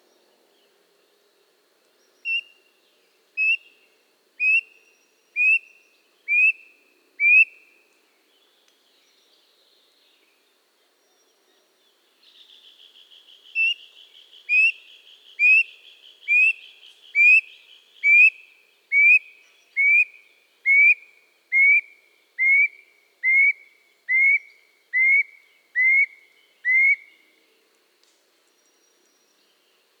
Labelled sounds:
Rusty-breasted Cuckoo (Cacomantis sepulcralis)
- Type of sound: song
- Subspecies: sepulcralis
- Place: Taman Huta Raya, nr Sukuh Temple, Mt Lawu, Jawa Tengah, Indonesia
- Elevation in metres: 1200
- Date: 2022-07-13 08:00
- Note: Open woodland with some planted pine. Normalised, 12dB HP filt at 1kHz